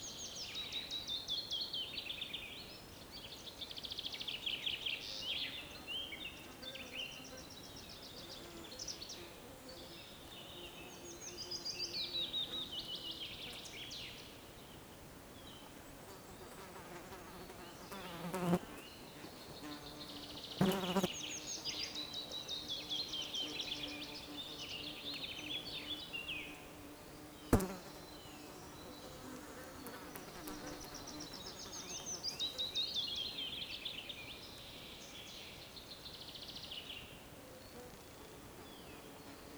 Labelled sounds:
Willow Warbler (Phylloscopus trochilus)
- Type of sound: song